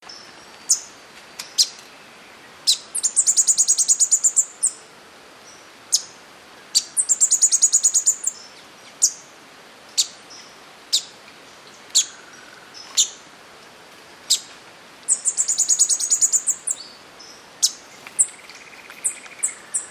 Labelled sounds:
Guira Tanager (Hemithraupis guira)
- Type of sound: song
- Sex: male
- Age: adult
- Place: Goiânia, Goiás, Fazenda Lageado, Brazil
- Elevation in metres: 900
- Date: 2021-07-16 10:48